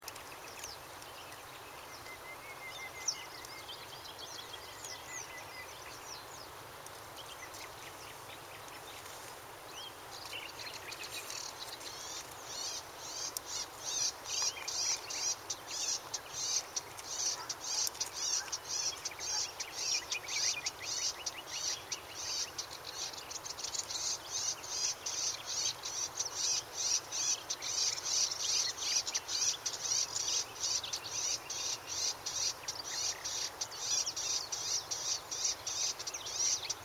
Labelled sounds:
Eurasian Blackcap (Sylvia atricapilla)
- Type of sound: call
- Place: La Teste-de-Buch, Gironde, Aquitaine, France
- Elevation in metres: 0
- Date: 2013-04-13 15:00